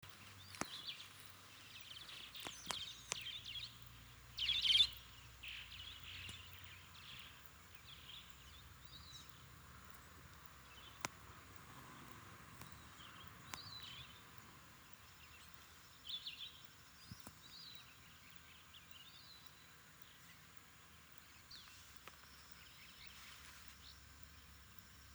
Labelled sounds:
Southern Martin (Progne elegans)
- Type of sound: song
- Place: Cruzeiro do Sul, Acre, Brazil
- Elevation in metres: 200
- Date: 2021-10-07 07:00